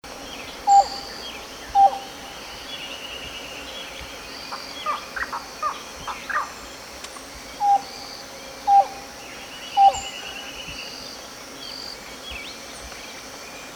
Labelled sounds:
Amazonian Antpitta (Hylopezus berlepschi)
- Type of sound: song
- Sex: female, uncertain
- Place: Marabá, Pará, Brazil
- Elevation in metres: 170
- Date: 2020-10-18 07:00